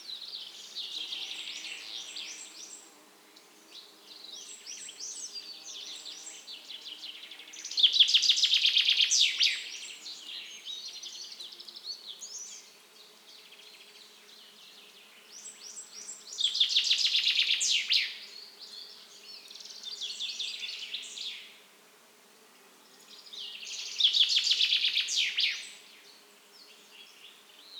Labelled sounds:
Common Chaffinch (Fringilla coelebs)
- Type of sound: song